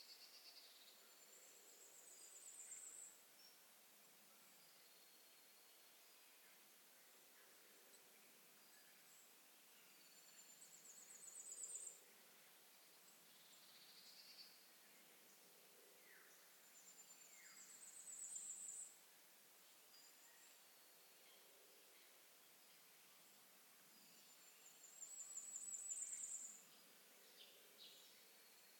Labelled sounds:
Common Firecrest (Regulus ignicapilla)
- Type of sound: song